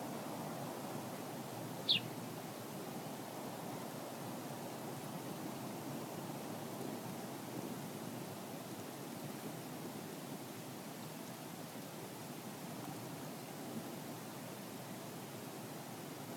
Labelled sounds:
Eurasian Tree Sparrow (Passer montanus)
- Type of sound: call